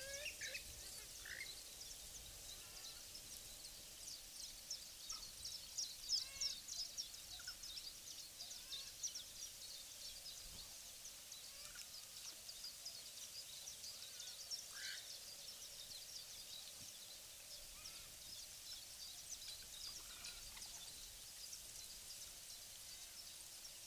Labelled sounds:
Common Chiffchaff (Phylloscopus collybita)